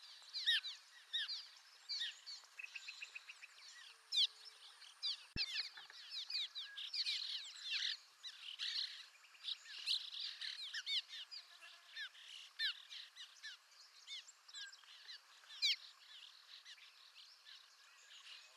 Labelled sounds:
American Cliff Swallow (Petrochelidon pyrrhonota)
- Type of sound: call